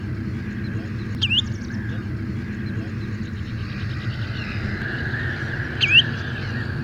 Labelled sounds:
Spotted Redshank (Tringa erythropus)
- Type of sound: flight call
- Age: adult
- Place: Haastrecht, Vlist, South Holland, Netherlands
- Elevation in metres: 0
- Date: 2022-04-18 10:15